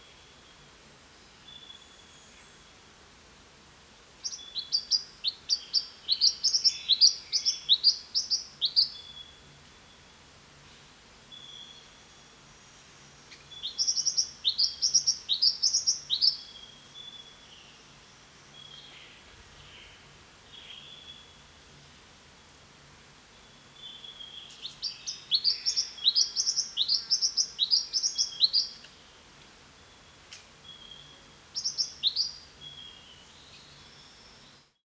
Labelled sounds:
Brown Gerygone (Gerygone mouki)
- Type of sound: song